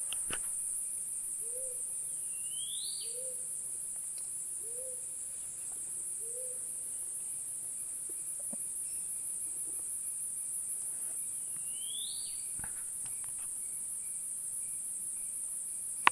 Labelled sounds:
Barred Cuckoo-Dove (Macropygia unchall)
- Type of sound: call
- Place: Gunung Welirang Java, Indonesia
- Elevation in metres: 2500
- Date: 2018-10-16 12:30